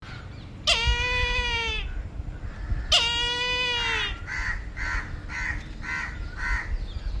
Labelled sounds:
Brahminy Kite (Haliastur indus)
- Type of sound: call, song
- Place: Vandalur, Kanchipuram, Tamil Nadu, India
- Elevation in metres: 40
- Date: 2021-06-30 17:00